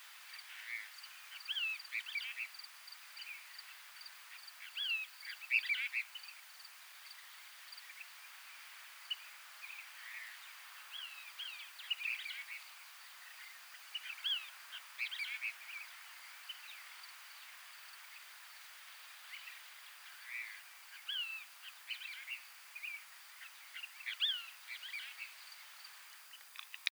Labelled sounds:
Cassin's Kingbird (Tyrannus vociferans)
- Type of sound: dawn song